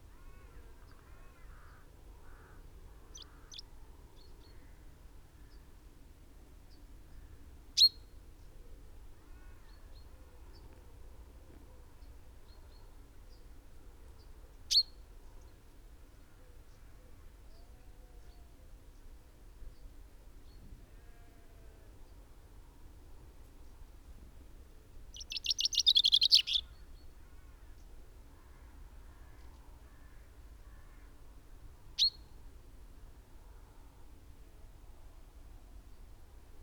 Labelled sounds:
Common Chaffinch (Fringilla coelebs)